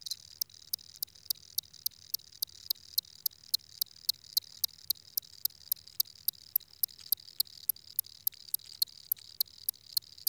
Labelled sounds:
Field Cricket (Gryllus campestris)
- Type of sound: courtship song